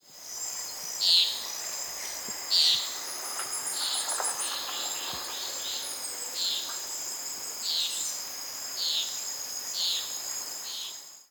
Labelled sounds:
Brown-chested Martin (Progne tapera)
- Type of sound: flight call
- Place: Route de Guatemala (Kourou), French Guiana
- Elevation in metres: 10
- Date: 2020-07-31 17:30